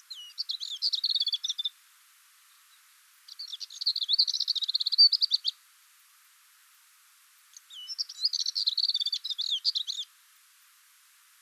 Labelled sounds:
Marmora's Warbler (Curruca sarda)
- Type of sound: song